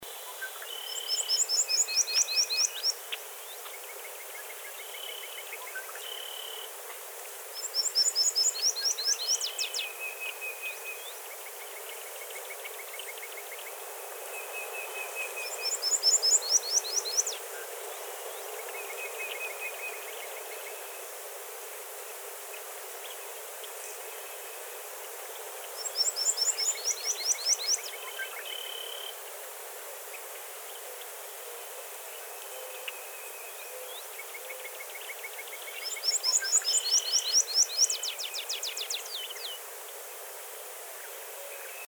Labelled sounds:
Morelet's Seedeater (Sporophila morelleti)
- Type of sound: song
- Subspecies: sharpei
- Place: Trevino Ranch, Webb Co., TX, United States
- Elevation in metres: 150
- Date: 1998-04-08 09:00
- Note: Male singing natural song from tall Phragmites along Rio Grande